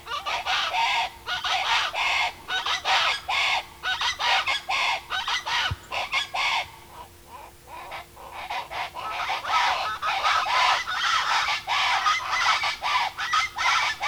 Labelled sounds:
Rufous-headed Chachalaca (Ortalis erythroptera)
- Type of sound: song